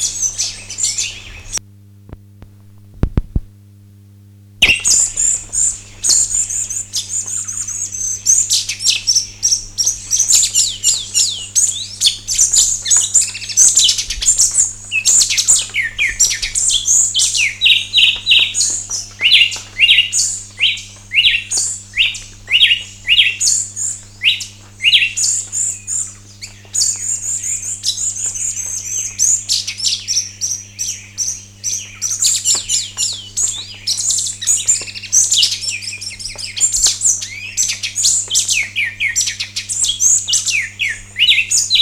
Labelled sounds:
Ochre-breasted Tanager (Chlorothraupis stolzmanni)
- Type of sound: song